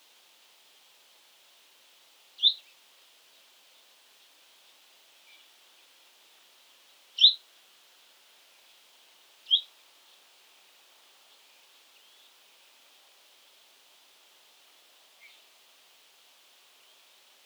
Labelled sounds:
Pallas's Leaf Warbler (Phylloscopus proregulus)
- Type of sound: call